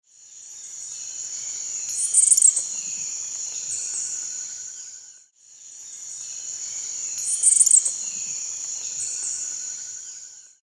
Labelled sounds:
Band-tailed Barbthroat (Threnetes ruckeri)
- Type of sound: call
- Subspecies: ruckeri
- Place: Esmeraldas: Playa de Oro, village and vicinity, Río Santiago, Ecuador
- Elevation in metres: 60